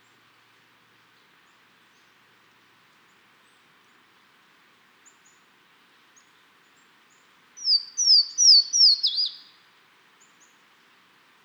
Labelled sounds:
Louisiana Waterthrush (Parkesia motacilla)
- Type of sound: song